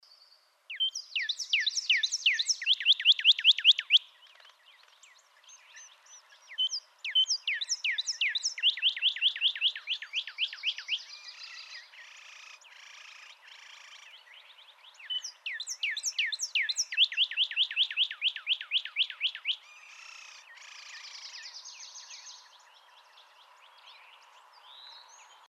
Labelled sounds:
Northern Cardinal (Cardinalis cardinalis)
- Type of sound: song
- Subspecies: superbus
- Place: Portal, Arizona, United States
- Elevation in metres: 1400
- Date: 2015-05-24 07:03
- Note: the second song was given in flight on fluttering wings in level flight to join a female